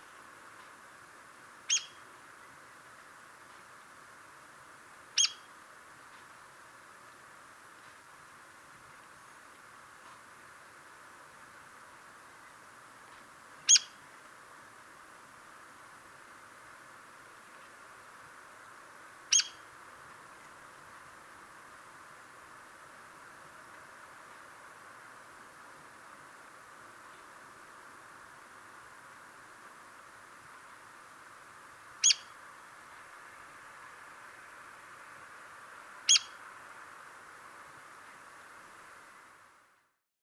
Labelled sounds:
Arizona Woodpecker (Leuconotopicus arizonae)
- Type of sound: call